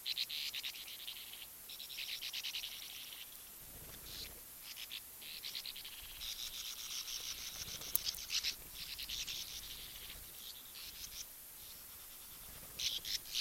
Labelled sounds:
Sand Martin (Riparia riparia)